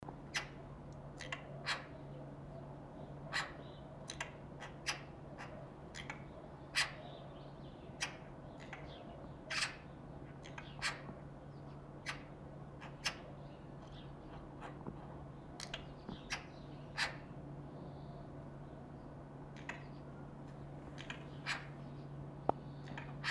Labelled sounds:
Eurasian Magpie (Pica pica)
- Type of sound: call
- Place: Mykolaivs'kyi district, Lviv Oblast, Ukraine
- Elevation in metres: 260
- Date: 2021-03-19 10:00